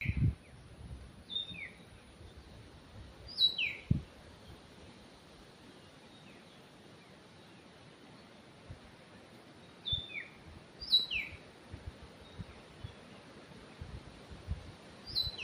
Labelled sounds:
Waller's Starling (Onychognathus walleri)
- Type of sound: call
- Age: adult
- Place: Arusha Np near fig tree point, Tanzania
- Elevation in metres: 4400
- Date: 2023-02-10 11:52
- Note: foraging